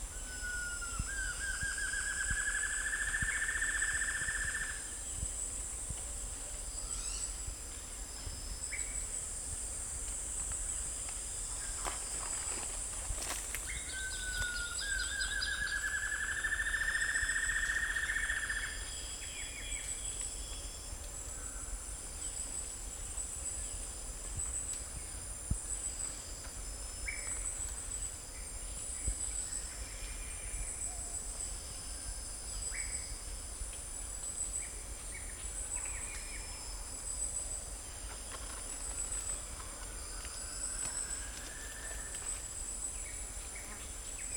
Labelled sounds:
Common Paradise Kingfisher (Tanysiptera galatea)
- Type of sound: song
- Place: Kokas, Kabupaten Fakfak, Papua Barat, Indonesia
- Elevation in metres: 40
- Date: 2012-08-25 14:59
- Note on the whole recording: Perhaps with a singing Gerygone spec in the BG - yet to be verified (starts at around sec. 50)